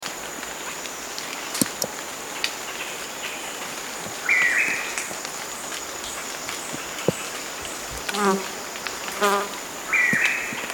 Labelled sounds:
Blue Pitta (Hydrornis cyaneus)
- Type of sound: call
- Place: Khao Yai National Park, North Eastern Thailand, Thailand
- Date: 2001-01-02
- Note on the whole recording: series of calls